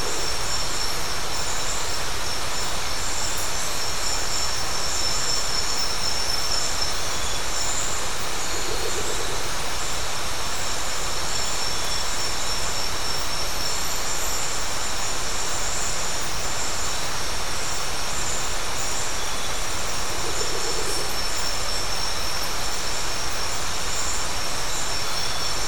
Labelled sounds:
Band-bellied Owl (Pulsatrix melanota)
- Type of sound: song